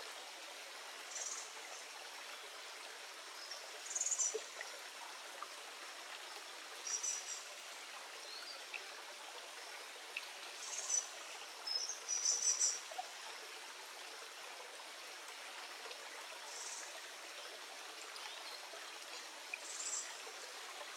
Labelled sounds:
Japanese Tit (Parus minor)
- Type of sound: call